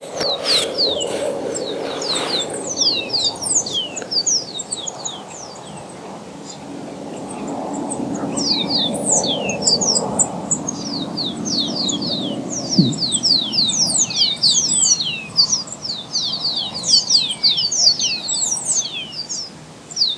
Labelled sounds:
Forest Canary (Crithagra scotops)
- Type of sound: song
- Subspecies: umbrosa
- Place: Creighton, East Griqualand, KwaZulu-Natal, South Africa
- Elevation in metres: 1500
- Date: 2014-08-09 07:50